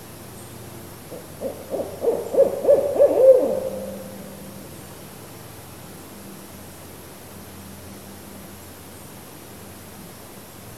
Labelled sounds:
Barred Owl (Strix varia)
- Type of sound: call